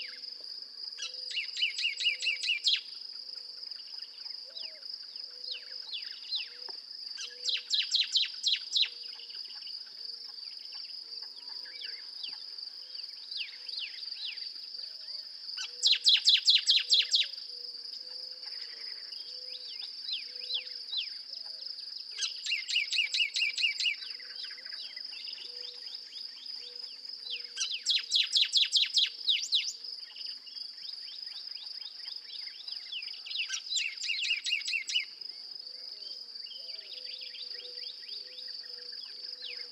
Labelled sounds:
Canyon Towhee (Melozone fusca)
- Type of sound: song